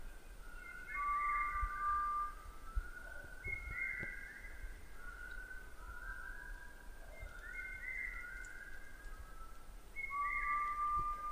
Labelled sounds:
Rufous-throated Partridge (Arborophila rufogularis)
- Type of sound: song
- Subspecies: rufogularis
- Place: Yongkola, Bhutan
- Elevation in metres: 1900
- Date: 2014-04-13 18:00
- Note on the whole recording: Noise filtered